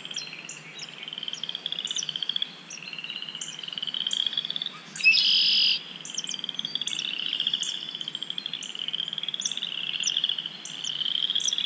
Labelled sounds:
Red-winged Blackbird (Agelaius phoeniceus)